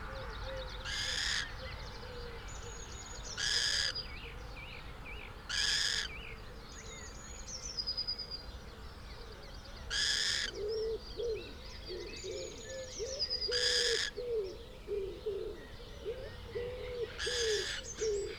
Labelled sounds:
Little Owl (Athene noctua)
- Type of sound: call
- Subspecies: vidalii
- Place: Ryedale District, (near Helperthorpe), North Yorkshire, England, United Kingdom
- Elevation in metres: 70
- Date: 2019-05-02 05:08
- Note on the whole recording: Little owl call ... not filtered ... pre-amped mics in a SASS ... background noise ... taken from extended recording ... recorded close to nest site